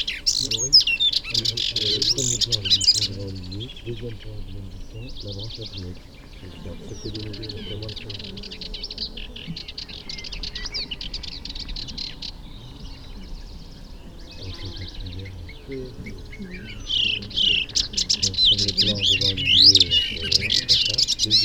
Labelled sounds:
Melodious Warbler (Hippolais polyglotta)
- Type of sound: song